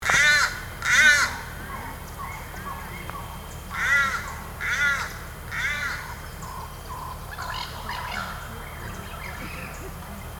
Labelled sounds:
Cuban Palm Crow (Corvus minutus)
- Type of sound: call
- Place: Finca La Belen, Camaguey, Cuba
- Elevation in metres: 120
- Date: 2023-01-20 07:30